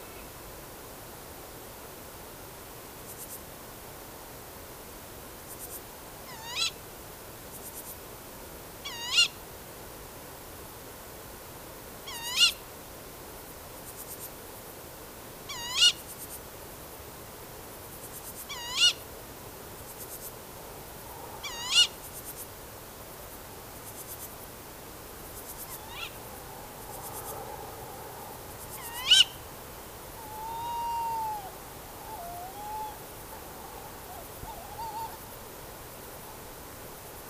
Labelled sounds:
Tawny Owl (Strix aluco)
- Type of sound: call